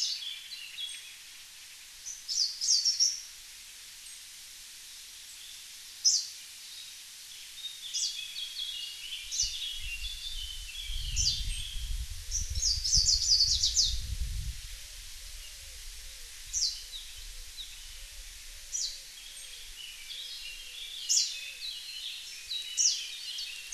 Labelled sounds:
Greenish Warbler (Phylloscopus trochiloides)